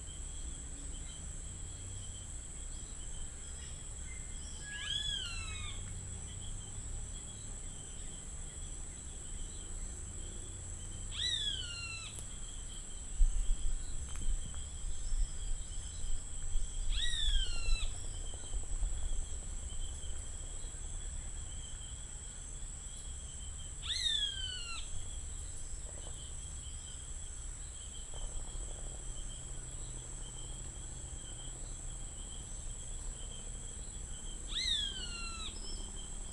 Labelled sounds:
Roadside Hawk (Rupornis magnirostris)
- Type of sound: song